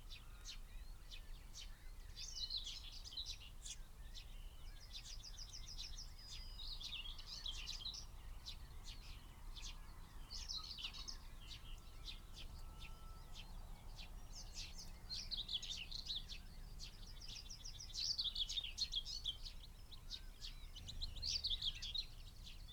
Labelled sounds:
Common Whitethroat (Curruca communis)
- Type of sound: song